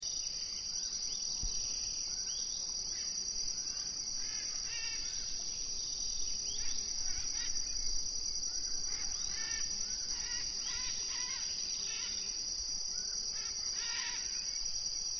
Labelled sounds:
Military Macaw (Ara militaris)
- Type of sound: call
- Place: Salvador Mazza, Argentina
- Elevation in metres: 600
- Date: 2013-01-23 12:00